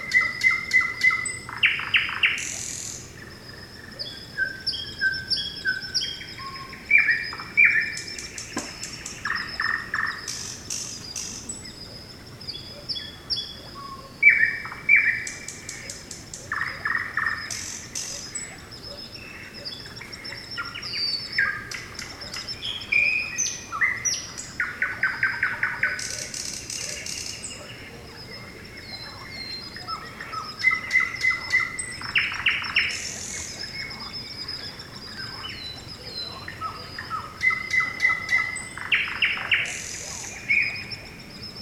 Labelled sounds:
Thrush Nightingale (Luscinia luscinia)
- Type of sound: song